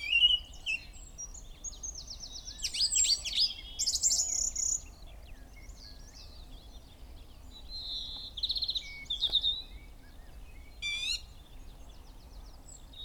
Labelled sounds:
Song Thrush (Turdus philomelos)
- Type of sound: song